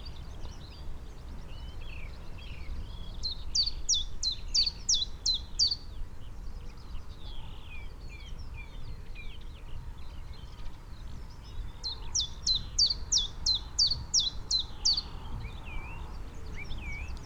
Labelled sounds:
Common Chiffchaff (Phylloscopus collybita)
- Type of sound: song